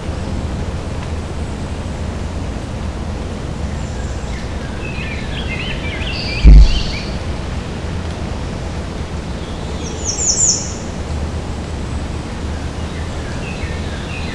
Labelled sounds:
Rose-breasted Grosbeak (Pheucticus ludovicianus)
- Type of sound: song